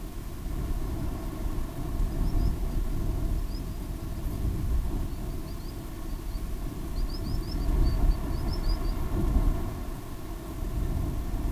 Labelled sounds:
Common Sandpiper (Actitis hypoleucos)
- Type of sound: nocturnal flight call
- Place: EIN Alta Garrotxa - Puig de les Bruixes, Spain
- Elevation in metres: 1300
- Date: 2020-08-25 05:52
- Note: NFCGarrotxa2020. AM4. Recorded with Audiomoth+parabollic dish. No sound filtering or any other modifications. Habitat: Mountain pass in open mixed eurosiberian forest